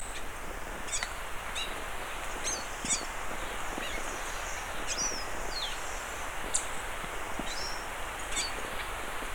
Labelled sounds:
Yellow-bellied Siskin (Spinus xanthogastrus)
- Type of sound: song
- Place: Matamula area, Tachira, Venezuela
- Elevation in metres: 1600
- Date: 1996-12-22 08:00
- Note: ID certainty 100%. (Archiv. tape 50 side A track 24 seq. A)